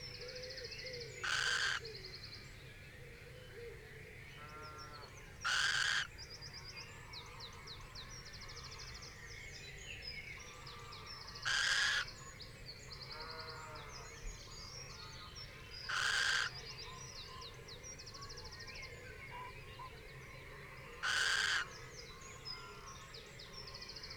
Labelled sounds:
Little Owl (Athene noctua)
- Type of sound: call